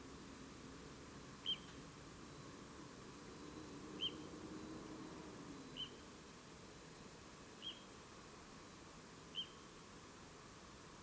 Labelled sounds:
Little Ringed Plover (Charadrius dubius)
- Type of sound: flight call, nocturnal flight call
- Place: Chesterton, Cambridge, United Kingdom
- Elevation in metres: 10
- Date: 2020-04-27 22:32